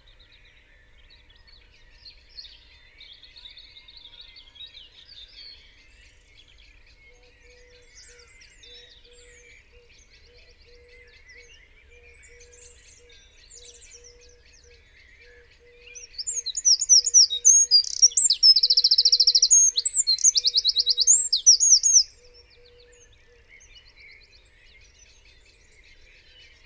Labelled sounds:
Eurasian Wren (Troglodytes troglodytes)
- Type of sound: song